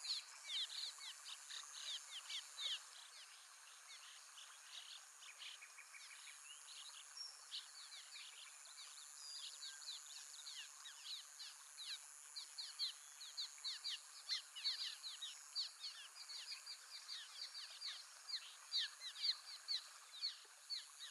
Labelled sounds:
American Cliff Swallow (Petrochelidon pyrrhonota)
- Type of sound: call